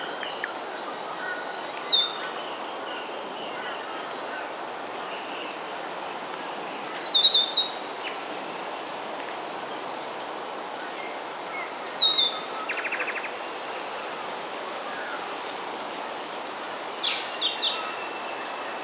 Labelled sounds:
Scarlet Myzomela (Myzomela sanguinolenta)
- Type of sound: song
- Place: Mooloolah River NP, Sippy Downs, Queensland, Australia
- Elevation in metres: 10
- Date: 2015-07-08 07:19